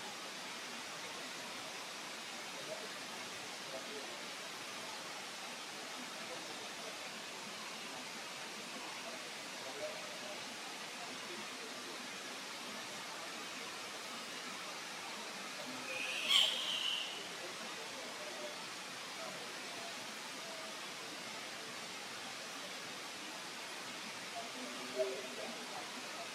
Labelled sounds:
Andean Cock-of-the-rock (Rupicola peruvianus)
- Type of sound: displaying at the lek